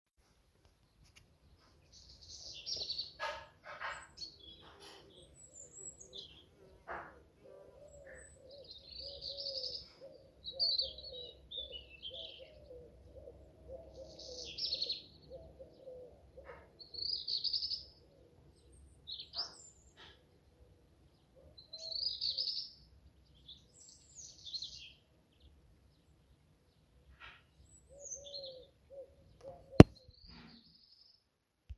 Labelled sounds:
Black Redstart (Phoenicurus ochruros)
- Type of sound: song
- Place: Gemeinde Baumgarten (near Baumgarten), Mattersburg, Burgenland, Austria
- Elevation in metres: 260
- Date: 2022-03-24 07:00